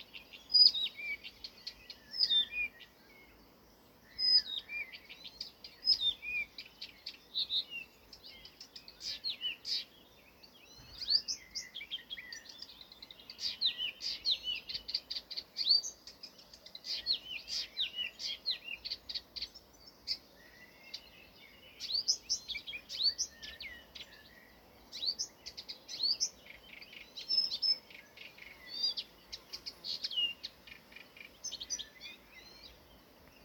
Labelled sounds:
Blyth's Reed Warbler (Acrocephalus dumetorum)
- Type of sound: song